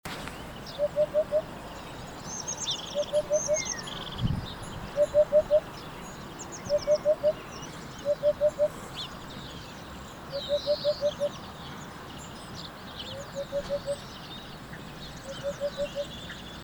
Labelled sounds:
Eurasian Hoopoe (Upupa epops)
- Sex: male
- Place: Mesão Frio (São Nicolau) (near Mesão Frio), Vila Pouca de Aguiar, Vila Real, Portugal
- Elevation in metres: 650
- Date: 2015-04-10 08:00